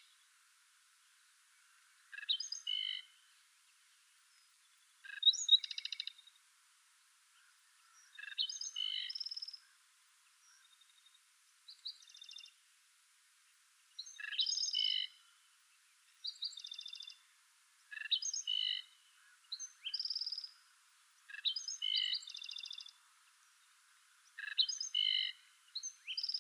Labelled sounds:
Black-throated Sparrow (Amphispiza bilineata)
- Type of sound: song